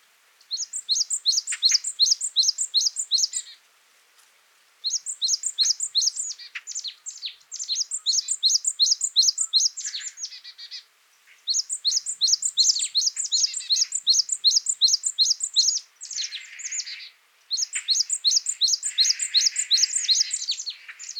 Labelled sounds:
Japanese Tit (Parus minor)
- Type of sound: song